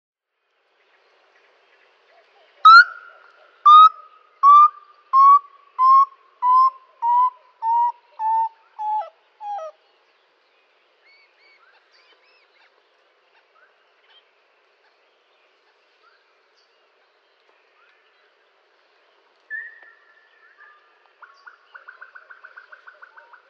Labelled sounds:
Moustached Turca (Pteroptochos megapodius)
- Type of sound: song
- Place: Parque Nacional La Campana, Sector Cajón, V Región, Chile
- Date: 2018-12-09 09:30